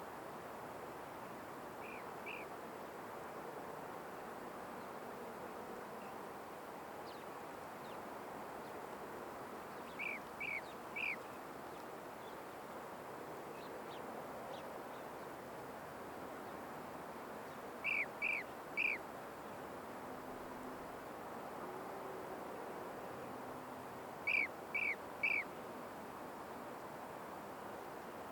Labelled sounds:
Blue-cheeked Bee-eater (Merops persicus)
- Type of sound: flight call
- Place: Besh Barmag, Azerbaijan
- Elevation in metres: -10
- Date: 2018-10-07 13:00